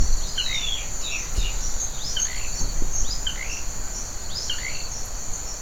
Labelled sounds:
Blue-crowned Manakin (Lepidothrix coronata)
- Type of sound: song
- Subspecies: caquetae
- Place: Florencia, Caquetá, Colombia
- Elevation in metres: 550
- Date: 2016-04-06 08:07